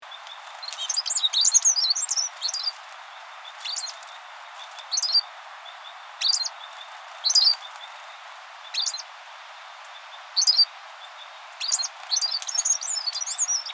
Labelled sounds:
Tepui Wren (Troglodytes rufulus)
- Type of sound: song
- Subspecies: rufulus
- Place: Cerro Roraima base camp, Bolivar, Venezuela
- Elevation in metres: 2200
- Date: 2008-07-02 16:10
- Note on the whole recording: songs from a bird singing and mixing both the simpler and more complex songs